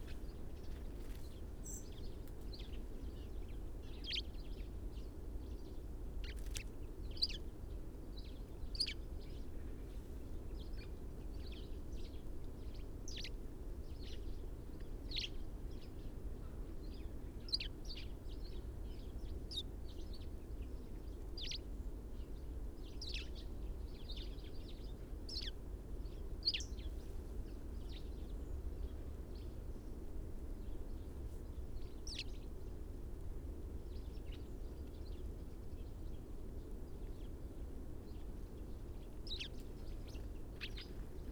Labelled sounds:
Eurasian Tree Sparrow (Passer montanus)